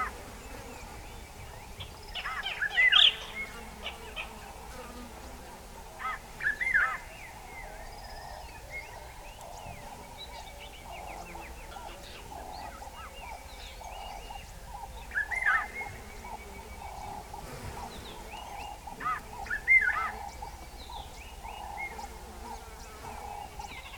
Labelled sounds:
Collared Palm Thrush (Cichladusa arquata)
- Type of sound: song